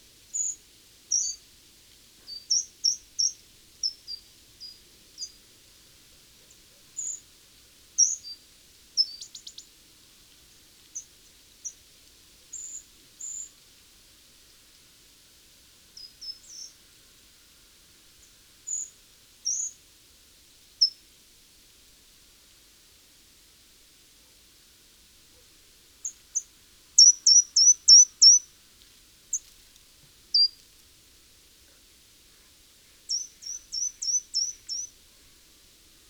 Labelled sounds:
Short-toed Treecreeper (Certhia brachydactyla)